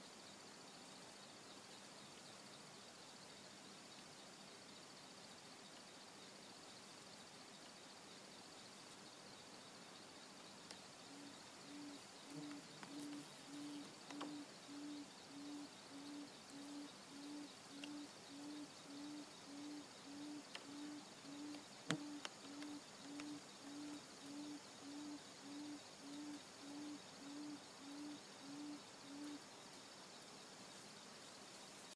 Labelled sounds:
Tawny Frogmouth (Podargus strigoides)
- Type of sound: call